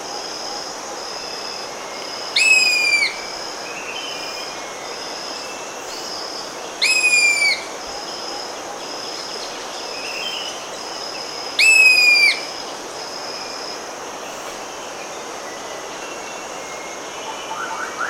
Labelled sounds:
Black-and-yellow Broadbill (Eurylaimus ochromalus)
- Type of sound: call